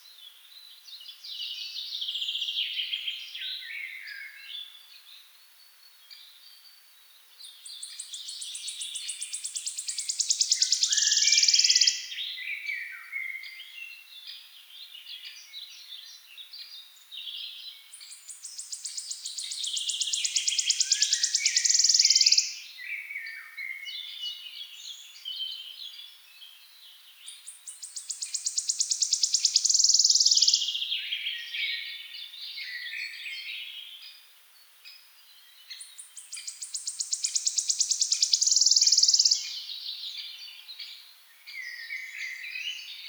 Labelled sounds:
Wood Warbler (Phylloscopus sibilatrix)